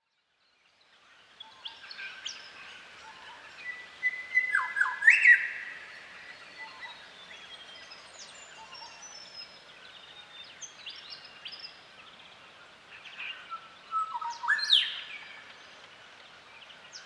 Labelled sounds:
Grey Shrikethrush (Colluricincla harmonica)
- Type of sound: song
- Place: Chiltern, Victoria, Australia
- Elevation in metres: 200
- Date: 2013-10-17 12:30
- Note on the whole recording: Long series of song phrases